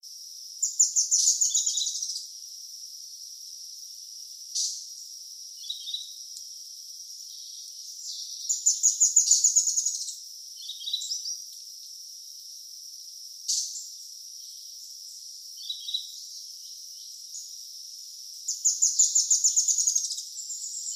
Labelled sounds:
Red-faced Spinetail (Cranioleuca erythrops)
- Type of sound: song
- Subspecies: erythrops
- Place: Un Poco del Choco, Pichincha, Ecuador
- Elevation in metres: 1200
- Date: 2014-11-25 15:30